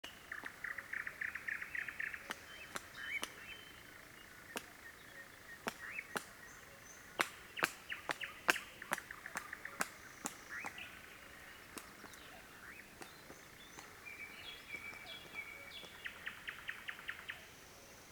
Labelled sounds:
European Nightjar (Caprimulgus europaeus)
- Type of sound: flight call
- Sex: male
- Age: adult
- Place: Yamanchurino, Yalchiksky District, Chuvashia Republic, Russian Federation
- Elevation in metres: 100
- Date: 2023-05-26 04:00